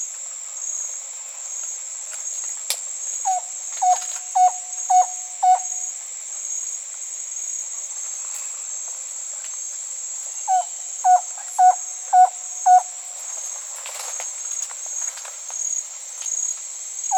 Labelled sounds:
White-lored Antpitta (Hylopezus fulviventris)
- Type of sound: song